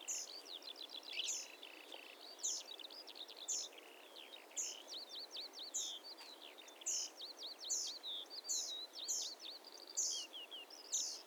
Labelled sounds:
Yellowhammer (Emberiza citrinella)
- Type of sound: call